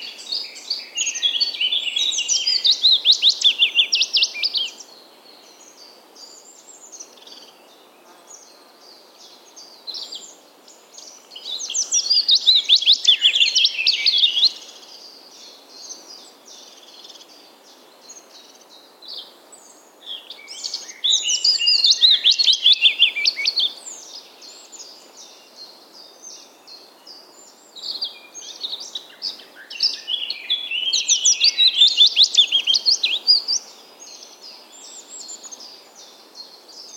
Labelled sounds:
Willow Warbler (Phylloscopus trochilus)
- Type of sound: song